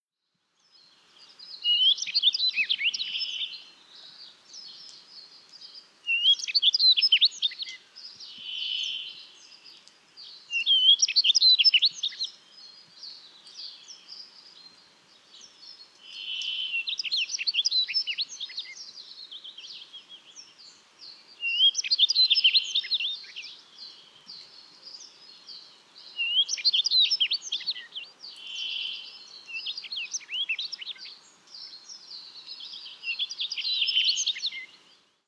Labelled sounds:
Rustic Bunting (Emberiza rustica)
- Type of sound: song
- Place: Kaunisvaara, Pajala Municipality, Norrbottens län, Sweden
- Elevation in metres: 160
- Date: 2021-06-02 08:00